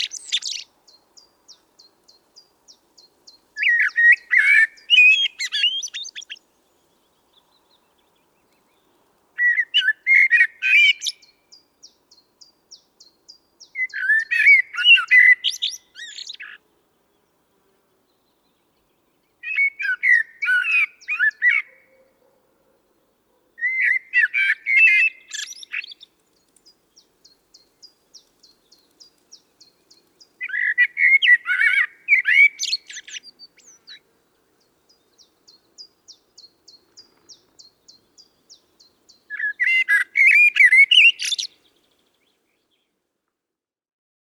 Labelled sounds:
Common Blackbird (Turdus merula)
- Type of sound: song